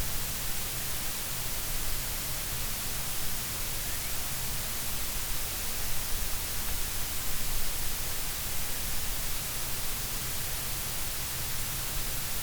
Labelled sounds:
Northern Cardinal (Cardinalis cardinalis)
- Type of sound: song